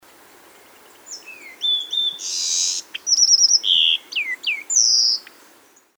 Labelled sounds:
Grass Wren (Cistothorus platensis)
- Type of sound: song
- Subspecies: tolimae
- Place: Road to Nevado del Ruiz, above Manizales, Caldas, C Andes, Colombia
- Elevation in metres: 3600
- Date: 2012-04-20 16:18
- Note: Montane forest edge